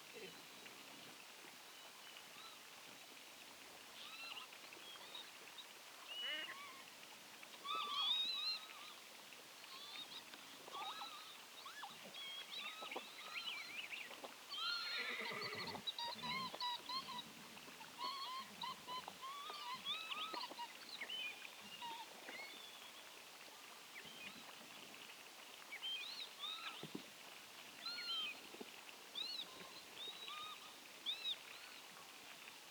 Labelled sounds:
Northern Lapwing (Vanellus vanellus)
- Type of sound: nocturnal flight call